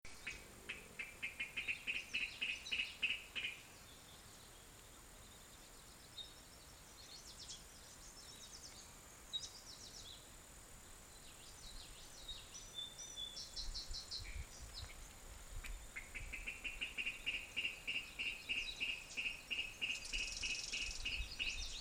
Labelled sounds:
Virginia Rail (Rallus limicola)
- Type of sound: call
- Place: Elgin, Pima County, Arizona, United States
- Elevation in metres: 1400
- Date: 2020-04-12 08:30
- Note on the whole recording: Habitat is extensive desert grassland with riparian tracks of cottonwood, willows, and some running water. There was a cattail marsh at the confluence of two streams. I was about 40 feet from the bird which I could not see at all. All in all I think there were 3 birds total in different parts of the marsh